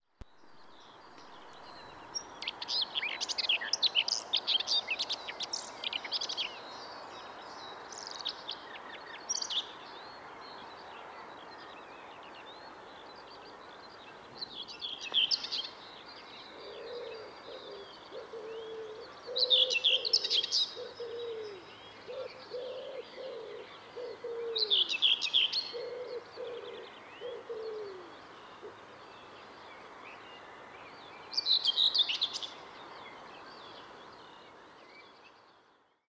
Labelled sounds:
Common Whitethroat (Curruca communis)
- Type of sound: song
- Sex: male
- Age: adult
- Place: Vallentunabadet (near Vallentuna), Vallentuna Municipality, Stockholm County, Sweden
- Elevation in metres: 10
- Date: 2022-05-22 06:30
- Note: Male in song on breeding territory